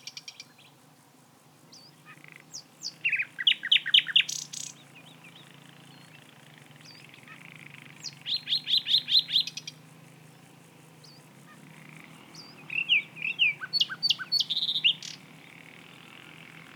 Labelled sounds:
Common Nightingale (Luscinia megarhynchos)
- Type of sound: song